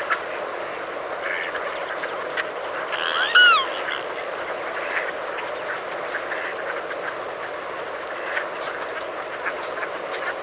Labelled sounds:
Mute Swan (Cygnus olor)
- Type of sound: song